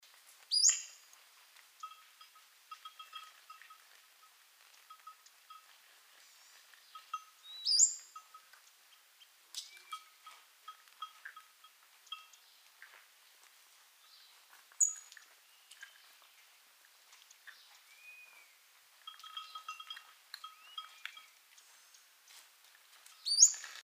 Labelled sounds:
Pacific-slope Flycatcher (Empidonax difficilis)
- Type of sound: call
- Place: Arroyo La Aduana, Álamos, Sonora, Mexico
- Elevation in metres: 700
- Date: 2014-12-16 10:13
- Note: wintering bird calling from fairly high in a fig tree; individual No 3 recorded today; presumed nominate; male position-note and female position-note from same bird